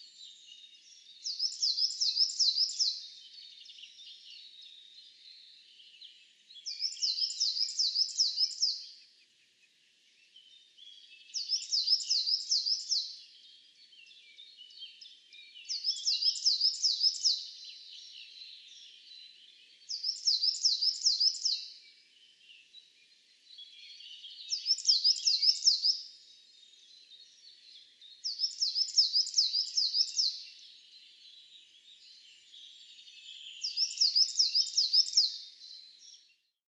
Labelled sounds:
Coal Tit (Periparus ater)
- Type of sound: song